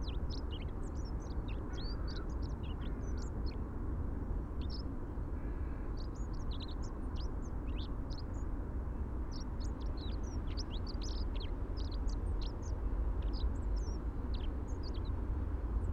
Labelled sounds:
Dunnock (Prunella modularis)